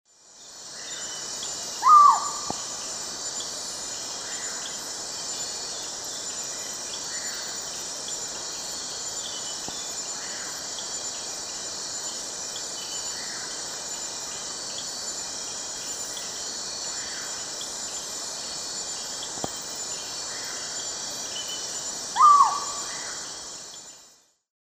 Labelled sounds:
Spectacled Owl (Pulsatrix perspicillata)
- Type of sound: call, calls, immature
- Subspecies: perspicillata
- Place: Pastaza: Kapawi area, left bank Río Pastaza, Ecuador
- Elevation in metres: 250